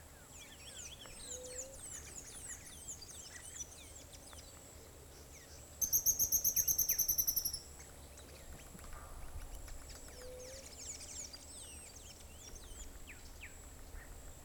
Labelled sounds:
White-bellied Piculet (Picumnus spilogaster)
- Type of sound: song
- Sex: male
- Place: left bank of Rio Uraricuera, just east of BR-174, Roraima, Brazil
- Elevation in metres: 80
- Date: 2013-02-04 06:47
- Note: Distance to mic. 6m. Single phrase of natural song of male, perched at 3m in low tree in dry seasonally flooded savannah near gallery thorn forest